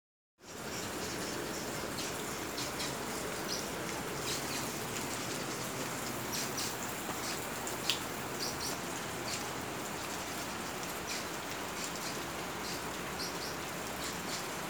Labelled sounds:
Black-headed Saltator (Saltator atriceps)
- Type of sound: call
- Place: Limón, Costa Rica
- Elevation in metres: 30
- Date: 2019-03-11 08:30
- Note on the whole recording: The weather was rainy. The bird had moss green color. The habitat has a lot of trees